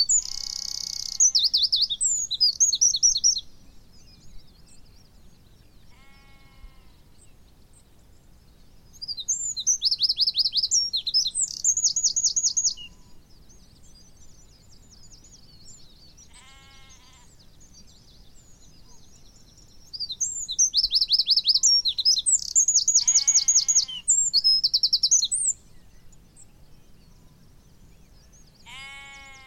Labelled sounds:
Eurasian Wren (Troglodytes troglodytes)
- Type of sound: song